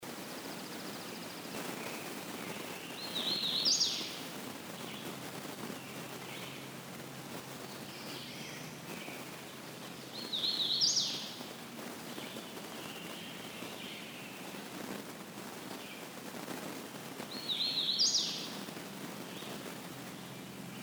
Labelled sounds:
Hooded Warbler (Setophaga citrina)
- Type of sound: song
- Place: Caroline (near Brooktondale), Tompkins County, New York, United States
- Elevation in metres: 460
- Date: 2019-06-07 08:30